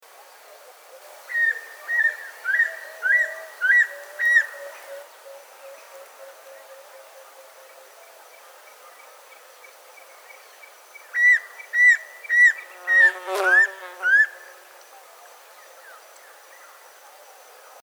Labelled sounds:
Common Scimitarbill (Rhinopomastus cyanomelas)
- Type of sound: song
- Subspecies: schalowi
- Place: Dzalanyama Forest Reserve, southern access road, Central Region, Malawi
- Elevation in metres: 1200
- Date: 2015-11-26 06:14